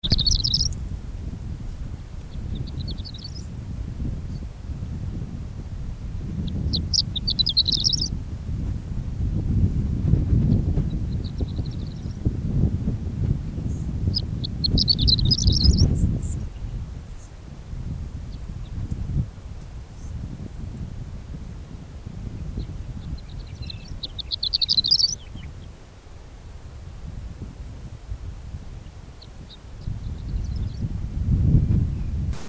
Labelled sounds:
Horned Lark (Eremophila alpestris)
- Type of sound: song
- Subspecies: leucolaema
- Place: NW Walden, Jackson Co, Colorado, United States
- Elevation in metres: 1000
- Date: 2010-04-20